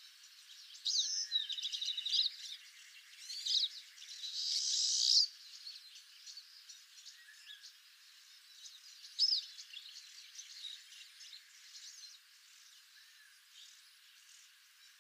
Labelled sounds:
Pine Siskin (Spinus pinus)